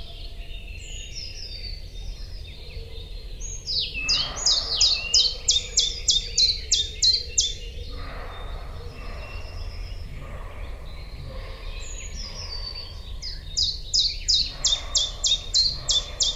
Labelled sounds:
Common Chiffchaff (Phylloscopus collybita)
- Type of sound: song